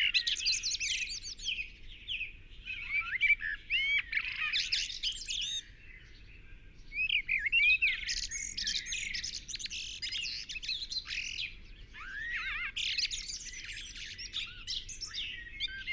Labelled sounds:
Common Blackbird (Turdus merula)
- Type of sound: song